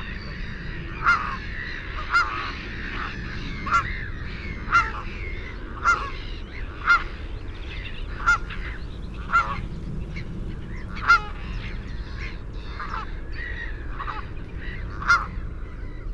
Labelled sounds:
Canada Goose (Branta canadensis)